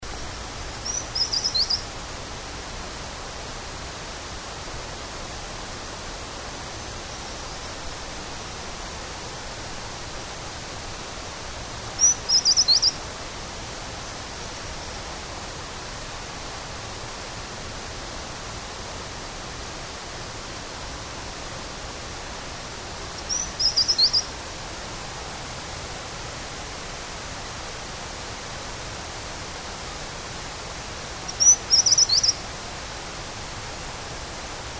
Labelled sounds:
Taiwan Cupwing (Pnoepyga formosana)
- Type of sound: song
- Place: Dasyeushan Forest Reserve, Taiwan
- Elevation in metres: 1900
- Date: 2009-04-26 12:00
- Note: Now usually treated as a separate species: Taiwan Wren-Babbler